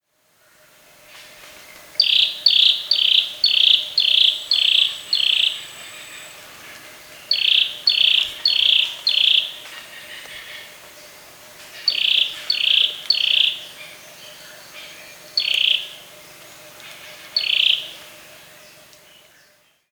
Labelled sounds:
Dark-necked Tailorbird (Orthotomus atrogularis)
- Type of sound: song
- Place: Khlong Suan, Khlong Saeng Wildlife Sanctuary, Suratthani Province, Thailand
- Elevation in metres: 110
- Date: 2016-02-02 07:00